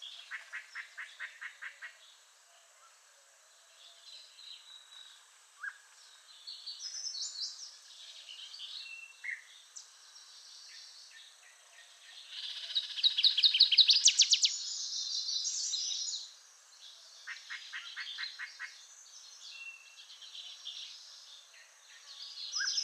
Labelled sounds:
Northern Waterthrush (Parkesia noveboracensis)